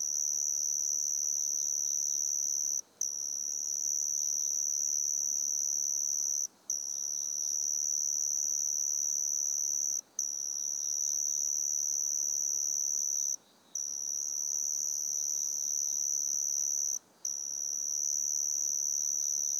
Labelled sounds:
Polionemobius taprobanense
- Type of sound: calling song